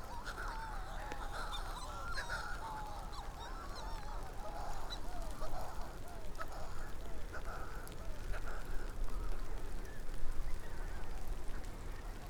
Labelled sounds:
Manx Shearwater (Puffinus puffinus)
- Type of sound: call